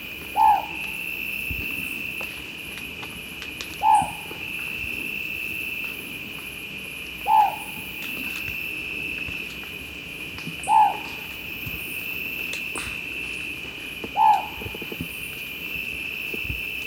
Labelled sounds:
Long-whiskered Owlet (Xenoglaux loweryi)
- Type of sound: call